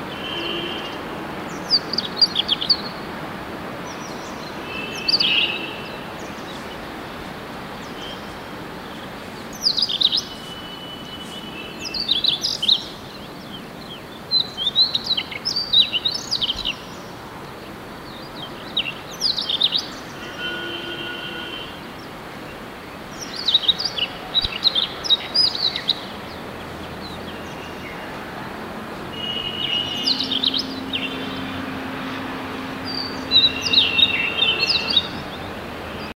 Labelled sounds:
Brown Rock Chat (Oenanthe fusca)
- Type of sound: song